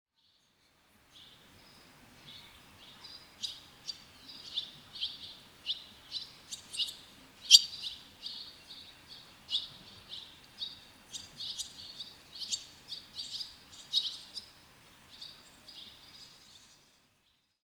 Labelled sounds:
Barn Swallow (Hirundo rustica)
- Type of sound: flight call
- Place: Tianlin Community, Shanghai, China
- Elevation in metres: 10
- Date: 2020-06-10 17:58